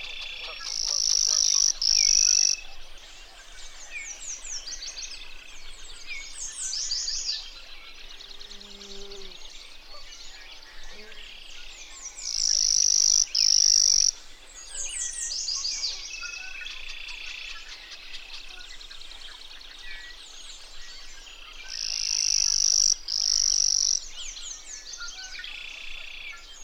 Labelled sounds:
Clay-colored Sparrow (Spizella pallida)
- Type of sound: song